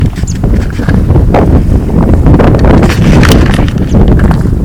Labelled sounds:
Pechora Pipit (Anthus gustavi)
- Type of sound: flight call
- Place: Shetland Islands, Scotland, United Kingdom
- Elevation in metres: 20
- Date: 2018-10-06 12:00